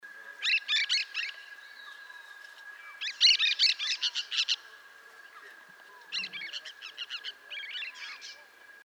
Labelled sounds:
Orange-chinned Parakeet (Brotogeris jugularis)
- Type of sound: call
- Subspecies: jugularis
- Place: above Mapastepec, Chiapas, Mexico
- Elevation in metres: 150
- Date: 2015-03-29 11:38